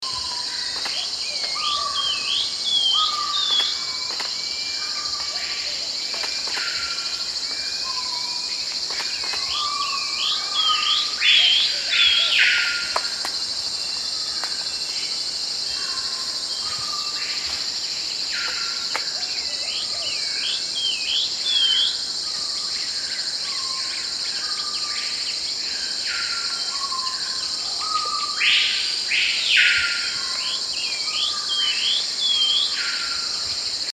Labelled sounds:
Long-winged Antwren (Myrmotherula longipennis)
- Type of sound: song
- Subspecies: garbei
- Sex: male
- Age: adult
- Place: Rio Javarí, AM. Reserva Natural Palmarí, Brazil
- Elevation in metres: 80
- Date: 2020-09-23 08:00